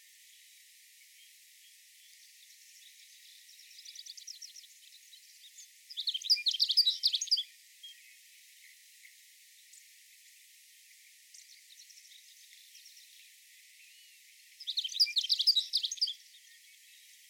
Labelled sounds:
Bell's Sparrow (Artemisiospiza belli)
- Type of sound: song